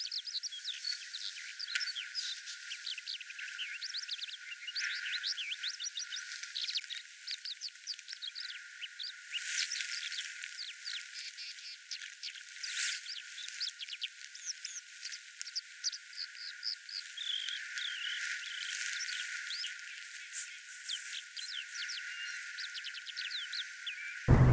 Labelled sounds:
White-winged Lark (Alauda leucoptera)
- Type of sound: song